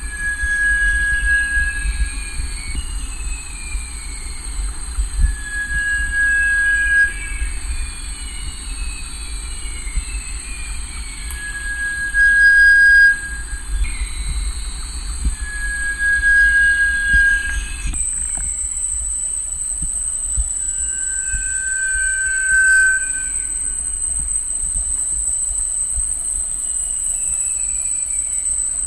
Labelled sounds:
Rail-babbler (Eupetes macrocerus)
- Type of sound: song